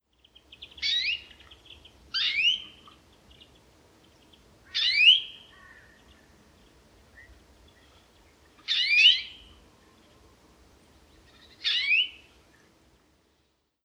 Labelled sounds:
European Greenfinch (Chloris chloris)
- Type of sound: call
- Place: Bådahällan, Umeå Municipality, Västerbotten County, Sweden
- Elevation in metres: 0
- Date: 2022-12-07 10:30